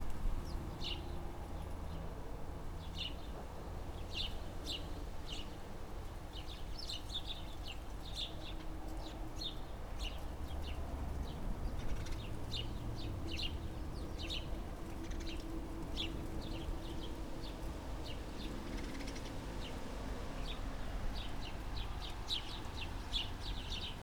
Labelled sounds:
House Sparrow (Passer domesticus)
- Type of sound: call
- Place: Cut Bank, Glacier County, Montana, United States
- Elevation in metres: 1100
- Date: 2016-08-03 14:43